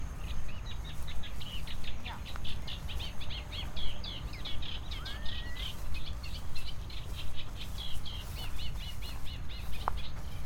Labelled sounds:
Eurasian Reed Warbler (Acrocephalus scirpaceus)
- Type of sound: call, song
- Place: Tarragonès (near Vilaseca), Tarragona, Cataluña, Spain
- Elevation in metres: 20
- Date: 2020-06-29 09:30